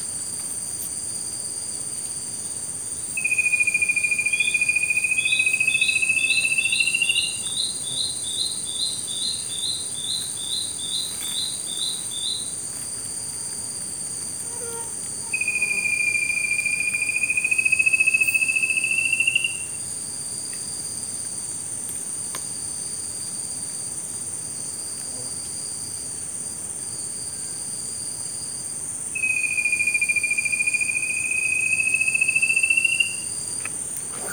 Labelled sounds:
Rufous-capped Antthrush (Formicarius colma)
- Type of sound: song
- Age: adult
- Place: Finca El Mirador, Vereda La Esperanza, La Macarena, Meta, Colombia
- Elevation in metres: 260
- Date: 2022-10-12 17:30